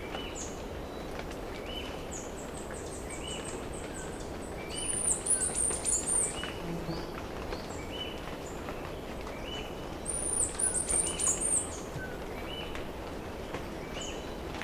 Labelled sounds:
Chestnut-capped Brushfinch (Arremon brunneinucha)